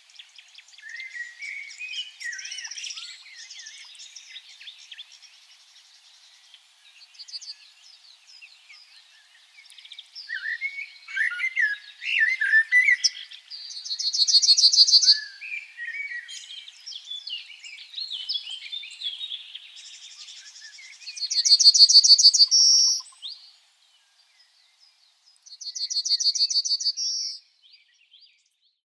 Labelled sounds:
Common Blackbird (Turdus merula)
- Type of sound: song